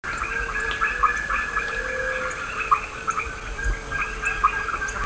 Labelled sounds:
White-tailed Goldenthroat (Polytmus guainumbi)
- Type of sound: call
- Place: General location in Beni Department, Bolivia
- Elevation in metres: 125
- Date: 1999-07-27